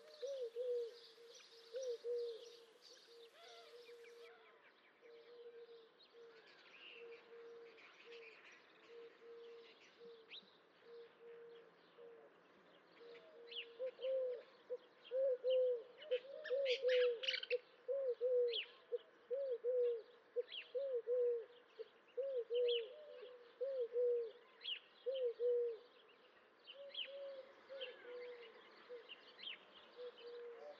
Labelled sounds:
Eurasian Collared Dove (Streptopelia decaocto)